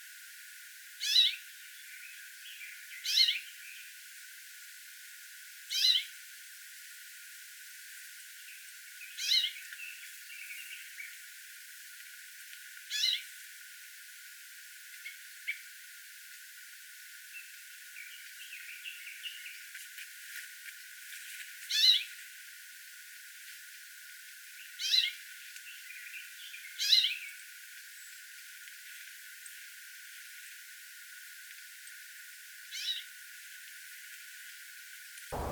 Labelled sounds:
Common Rosefinch (Carpodacus erythrinus)
- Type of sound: alarm call